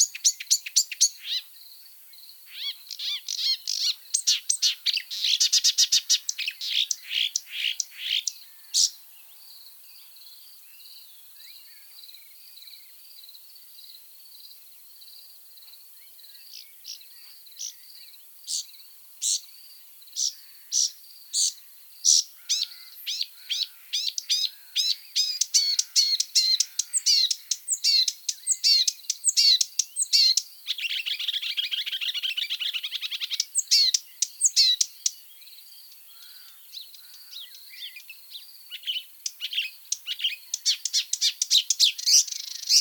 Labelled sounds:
Marsh Warbler (Acrocephalus palustris)
- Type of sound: song